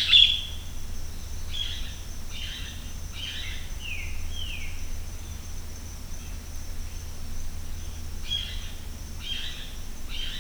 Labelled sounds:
Boat-billed Flycatcher (Megarynchus pitangua)